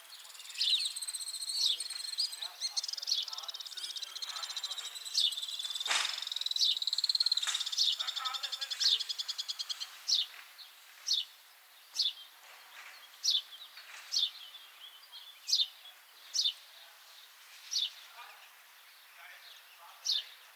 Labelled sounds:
Alpine Swift (Tachymarptis melba)
- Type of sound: flight call